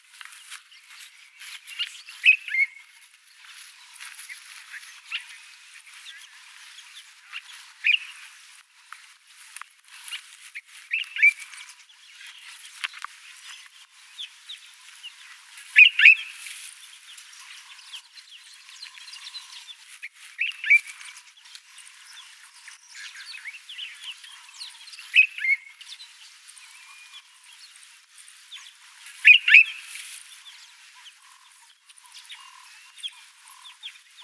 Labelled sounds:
Northern Fiscal (Lanius humeralis)
- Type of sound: song
- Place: Bunyaruguru, Rubirizi, Western Region, Uganda
- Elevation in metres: 950
- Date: 2018-08-06 09:00